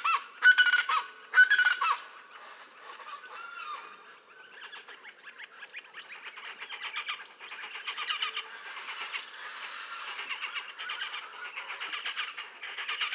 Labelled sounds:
Rufous-bellied Chachalaca (Ortalis wagleri)